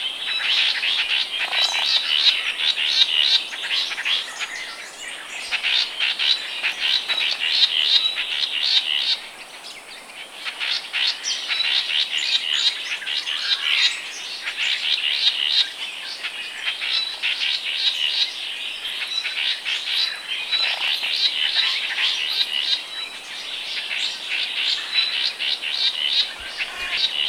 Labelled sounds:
Cape Batis (Batis capensis)
- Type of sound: call